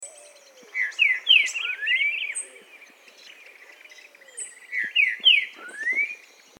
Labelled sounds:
Green-winged Saltator (Saltator similis)
- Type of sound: song
- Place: Pedra de Baú, Campos do Jordao, SP, Brazil
- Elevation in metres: 1600
- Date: 2010-08-28 07:18